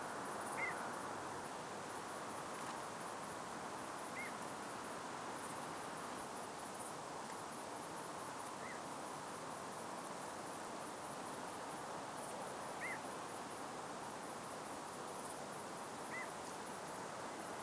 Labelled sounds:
Little Bittern (Ixobrychus minutus)
- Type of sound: alarm call, call, flight call
- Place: Montreuil, Seine-Saint-Denis, Île-de-France, France
- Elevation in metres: 120
- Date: 2019-09-08 23:00